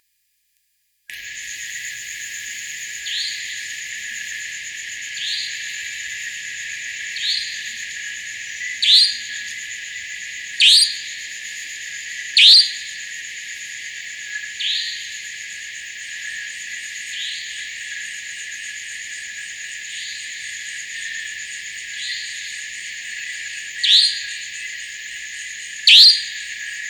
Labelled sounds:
Savanna Nightjar (Caprimulgus affinis)
- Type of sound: song
- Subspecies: affinis
- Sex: male
- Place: Bali (near Kuta), Kabupaten Badung, Bali, Indonesia
- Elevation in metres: 10
- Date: 2003-09-07 18:30